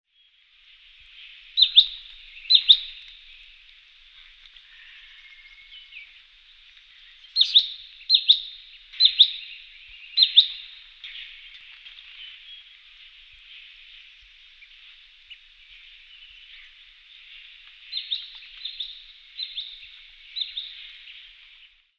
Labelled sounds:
Violet Cuckoo (Chrysococcyx xanthorhynchus)
- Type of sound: song
- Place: Tmat Boey, Preah Vihear Province, Cambodia
- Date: 2008-02-22